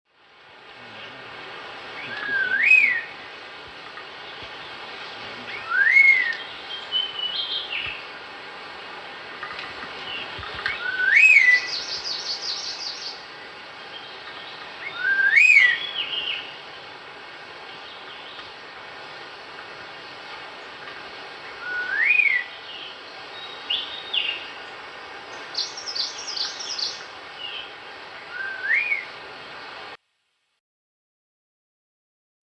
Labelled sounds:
Red-tailed Laughingthrush (Trochalopteron milnei)
- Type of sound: song
- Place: Lo Qui Ho, Vietnam